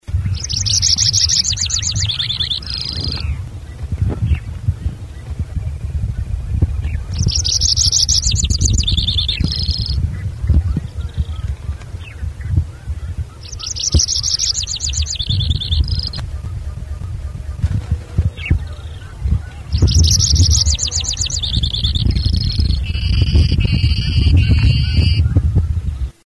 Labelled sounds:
Ochre-breasted Pipit (Anthus nattereri)
- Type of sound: song
- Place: Tapira, Minas Gerais State, Brazil
- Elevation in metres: 1050
- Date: 2006-07-29 08:30